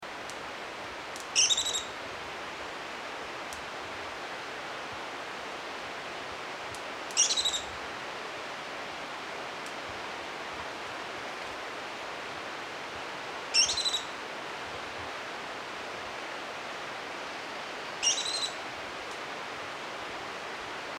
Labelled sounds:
Serra do Mar Tyrannulet (Phylloscartes difficilis)
- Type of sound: call
- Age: adult
- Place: São José dos Campos, São Paulo, Brazil
- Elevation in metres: 1400
- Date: 2020-05-30 07:00